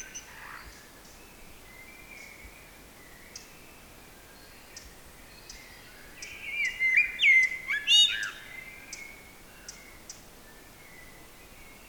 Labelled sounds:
Common Blackbird (Turdus merula)
- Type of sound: song